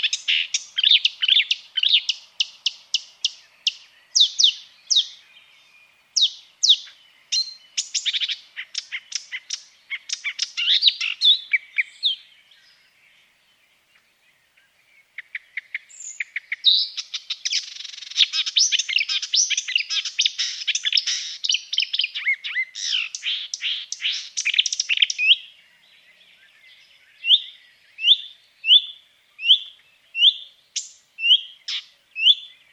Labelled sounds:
Marsh Warbler (Acrocephalus palustris)
- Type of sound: song